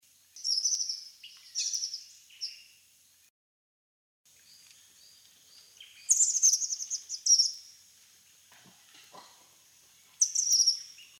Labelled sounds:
White-throated Kingbird (Tyrannus albogularis)
- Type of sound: song
- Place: Ilha Marchantaria, south of Manaus, Brazil
- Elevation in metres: 10
- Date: 2001-07-08 08:30
- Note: Downstream end of island - flooded cecropias - natural song of two birds